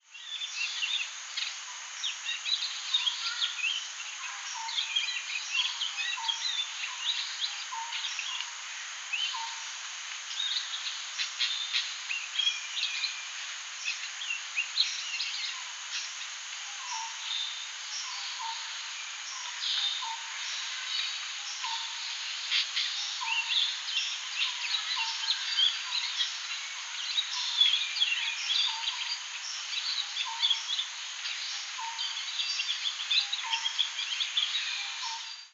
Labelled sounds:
Green-backed Flycatcher (Ficedula elisae)
- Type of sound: subsong
- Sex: male
- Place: Bukit Timah Nature Reserve, Singapore
- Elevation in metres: 70
- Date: 2021-02-17 09:00